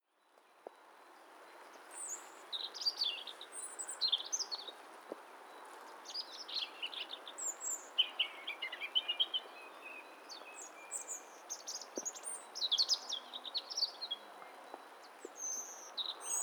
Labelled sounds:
European Robin (Erithacus rubecula)
- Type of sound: song
- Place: Naturpark Stromberg-Heuchelberg, Baden-Württemberg, Germany
- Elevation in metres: 260
- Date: 2019-03-17 17:24
- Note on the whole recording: Perched on young tree in hedge between two ponds. Rain. High-pass filter 400 Hz 24 dB. Cut out some handling noise